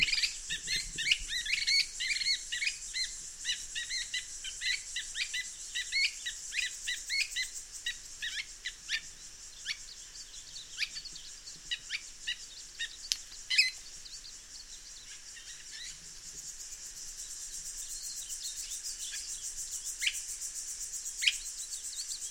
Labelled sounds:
Nutting's Flycatcher (Myiarchus nuttingi)
- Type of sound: song
- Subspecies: inquietus
- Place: canyon del sabino Santa María Tecomavaca, Santa María Tecomavaca, Oaxaca, Mexico
- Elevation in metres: 650
- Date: 2017-07-04 11:30
- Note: wildtronics mono amplified DR05 normalized -3db